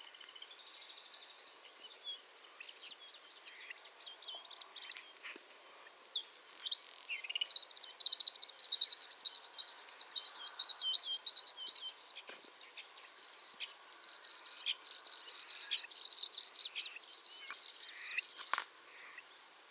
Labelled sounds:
Bluethroat (Luscinia svecica)
- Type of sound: song